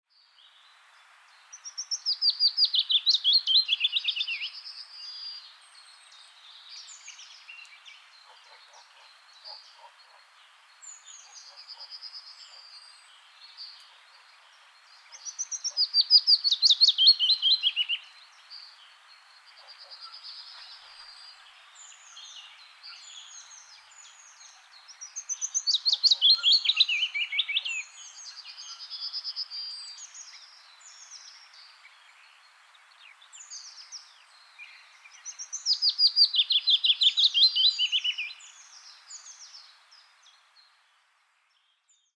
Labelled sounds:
Willow Warbler (Phylloscopus trochilus)
- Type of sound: song
- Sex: male
- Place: Gmina Lipowiec Kościelny (near Turza Mała), Mława County, Masovian Voivodeship, Poland
- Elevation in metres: 120
- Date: 2014-04-07 12:00